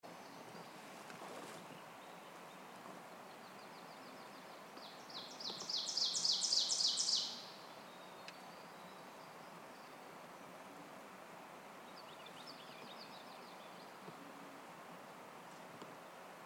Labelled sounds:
Ovenbird (Seiurus aurocapilla)
- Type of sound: song
- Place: Caroline (near Brooktondale), Tompkins County, New York, United States
- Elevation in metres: 380
- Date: 2020-05-02 08:30